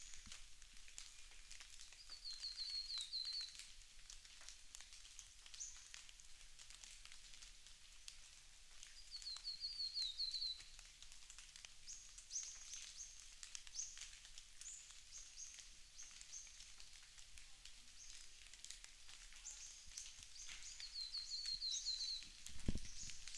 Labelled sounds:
Scarlet Robin (Petroica boodang)
- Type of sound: song
- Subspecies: campbelli
- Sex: male
- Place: Donnelly River, Shire of Nannup, Western Australia, Australia
- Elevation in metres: 260
- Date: 2017-07-07 08:00
- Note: Male singing over loud raindrops. Thought to be a different male from XC409231 and XC409233 as in a different territory